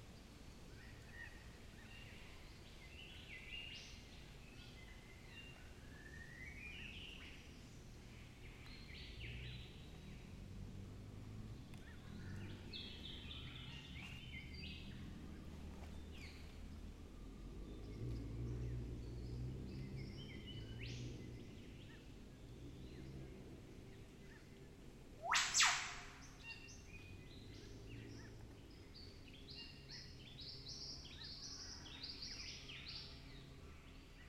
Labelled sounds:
Eastern Whipbird (Psophodes olivaceus)